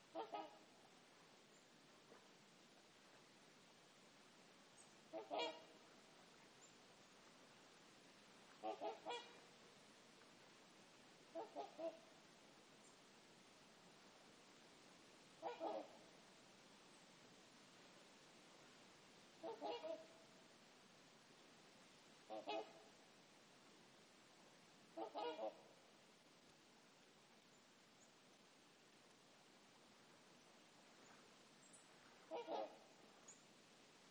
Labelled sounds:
Trumpeter Swan (Cygnus buccinator)
- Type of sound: call